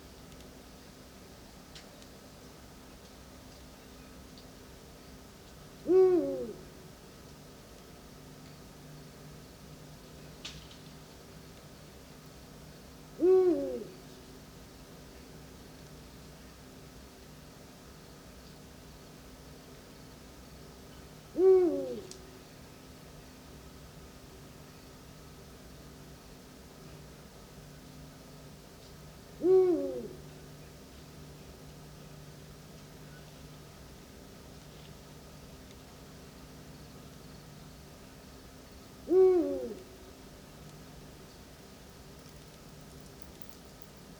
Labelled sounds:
Eurasian Eagle-Owl (Bubo bubo)
- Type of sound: song